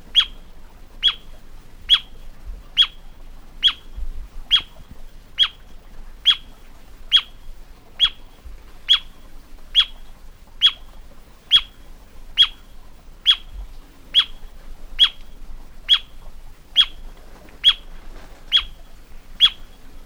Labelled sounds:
Brasilia Tapaculo (Scytalopus novacapitalis)
- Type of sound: song